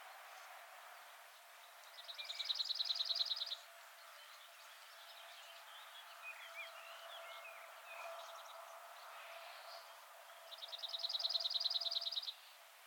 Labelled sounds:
Cirl Bunting (Emberiza cirlus)
- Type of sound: song
- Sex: male
- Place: Lauzun, Lot-et-Garonne, Nouvelle-Aquitaine, France
- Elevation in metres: 90
- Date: 2020-06-09 10:30